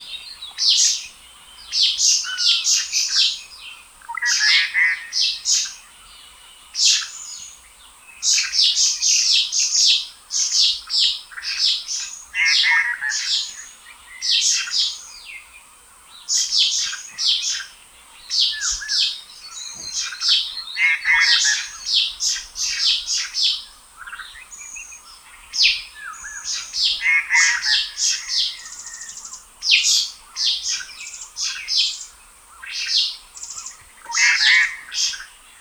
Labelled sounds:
White-browed Laughingthrush (Pterorhinus sannio)
- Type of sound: call
- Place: Doi Lang West Slope, Doi Pha Hom Pok National Park, Fang, Chiang Mai, Thailand
- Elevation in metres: 1700
- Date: 2021-03-12 08:00